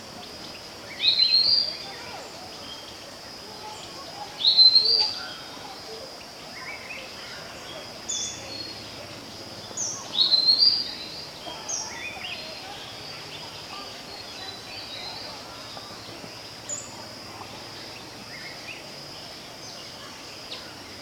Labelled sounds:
Grey-headed Canary-flycatcher (Culicicapa ceylonensis)
- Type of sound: full song